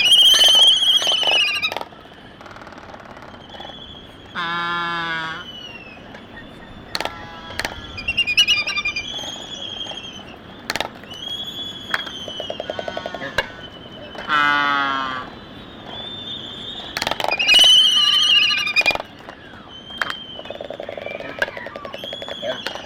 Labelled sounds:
Laysan Albatross (Phoebastria immutabilis)